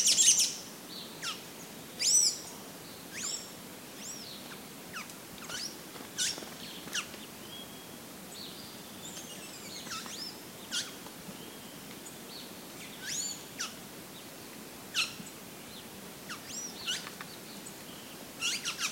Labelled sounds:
Blue-grey Tanager (Thraupis episcopus)